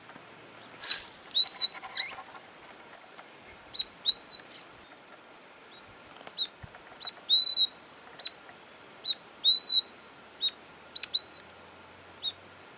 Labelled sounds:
Southern Beardless Tyrannulet (Camptostoma obsoletum)
- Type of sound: song
- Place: Porto Franco, Maranhão Ecopousada Brasil, Brazil
- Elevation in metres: 280
- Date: 2019-07-14 16:55